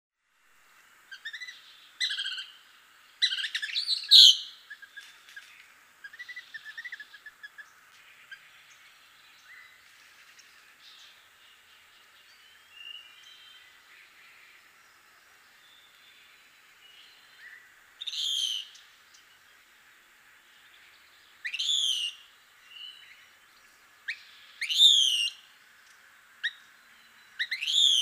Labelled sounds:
Thick-billed Kingbird (Tyrannus crassirostris)
- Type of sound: call
- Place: by bridge on Bridge Road, Tubac, Arizona, United States
- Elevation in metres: 950
- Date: 2015-05-05 16:56
- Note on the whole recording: pair interacting and both calling on bare branches on top of tree